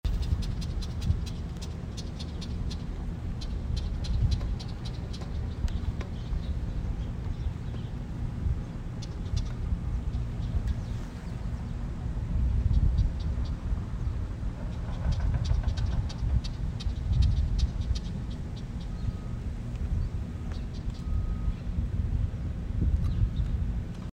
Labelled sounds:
Red-backed Shrike (Lanius collurio)
- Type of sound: call
- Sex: male
- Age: adult
- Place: Gayal, Duba, Tabuk Province, Saudi Arabia
- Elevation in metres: 70
- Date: 2021-09-01 07:00